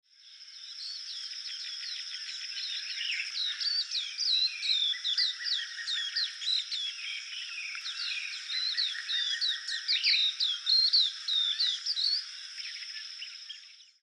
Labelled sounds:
Pale White-eye (Zosterops flavilateralis)
- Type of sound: song
- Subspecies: flavilateralis
- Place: Ol Doinyo Sabuk National Park, Machakos, Kenya
- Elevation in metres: 1440
- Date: 2015-10-24 09:50